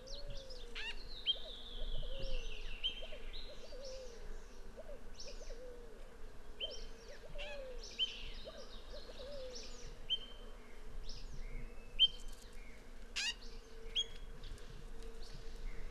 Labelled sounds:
Streak-backed Oriole (Icterus pustulatus)
- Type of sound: call